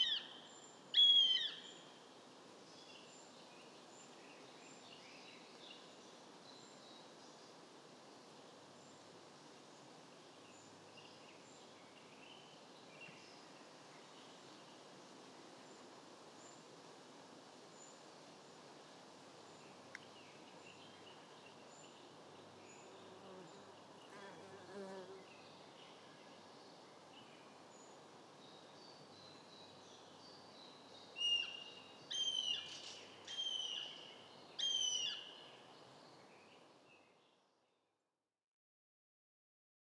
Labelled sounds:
Northern Goshawk (Accipiter gentilis)
- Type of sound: begging call